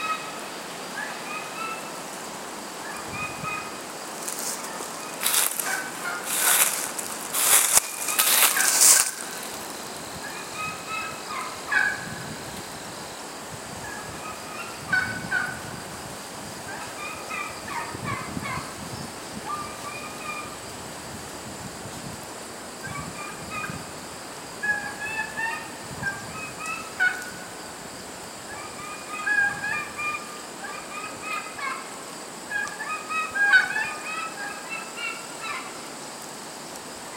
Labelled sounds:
Wild Turkey (Meleagris gallopavo)
- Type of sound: alarm call